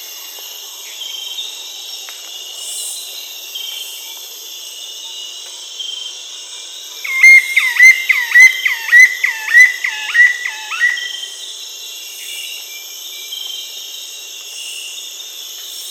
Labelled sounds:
Bar-bellied Woodcreeper (Hylexetastes stresemanni)
- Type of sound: song